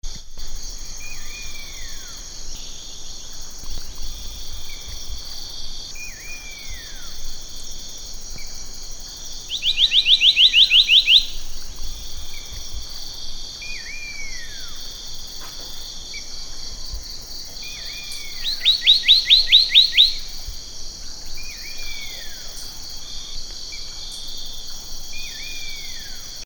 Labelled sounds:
Great Eared Nightjar (Lyncornis macrotis)
- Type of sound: song, song (perched)
- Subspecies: cerviniceps
- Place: Cambodia Seima Biodiversity Conservation Area - trails behind HQ, Cambodia
- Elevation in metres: 140
- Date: 2012-03-20 05:50